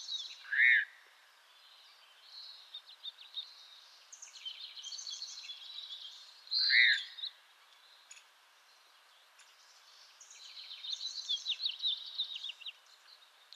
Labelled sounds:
Cassin's Kingbird (Tyrannus vociferans)
- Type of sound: call